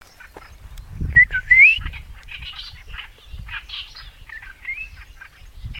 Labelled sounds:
Clamorous Reed Warbler (Acrocephalus stentoreus)
- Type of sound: song
- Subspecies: brunnescens
- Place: Al Ahsa, Eastern Province, Saudi Arabia
- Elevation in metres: 110
- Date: 2020-03-21 03:30
- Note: One bird giving a clear, whistled phrase that I never heard before. I imitate it first and then it gives the phrase immediately afterwards